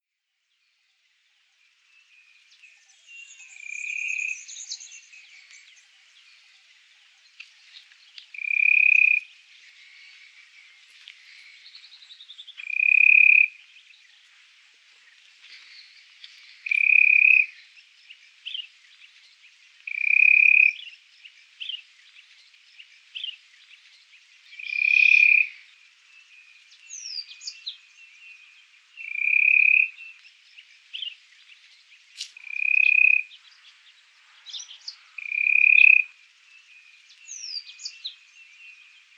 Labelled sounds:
Brubru (Nilaus afer)
- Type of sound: song
- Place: Modou's Bunting Place, Gambia
- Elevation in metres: 30
- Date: 2021-11-26 09:38